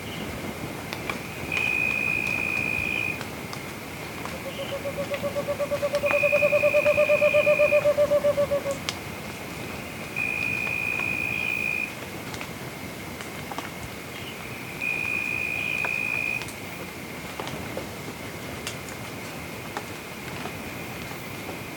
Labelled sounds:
Cinnamon Screech Owl (Megascops petersoni)
- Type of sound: song
- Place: ECOAN Lodge, Abra Patricia, San Martin, Peru
- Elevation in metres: 2000
- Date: 2013-08-05 19:00